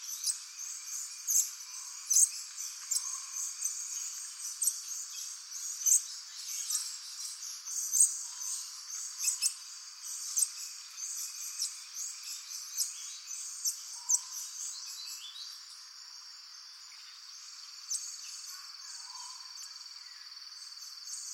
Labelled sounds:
Yellow-billed Lorikeet (Neopsittacus musschenbroekii)
- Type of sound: call
- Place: Syoubri, Arfak Mountains, Indonesia
- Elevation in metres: 1100
- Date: 2017-09-12 08:00